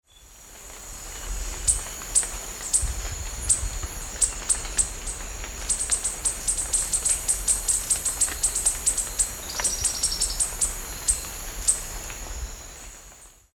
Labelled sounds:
Purple Honeycreeper (Cyanerpes caeruleus)
- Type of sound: call
- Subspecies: chocoanus
- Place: Esmeraldas: Playa de Oro, village and vicinity, Río Santiago, Ecuador
- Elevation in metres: 120
- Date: 1997-02-23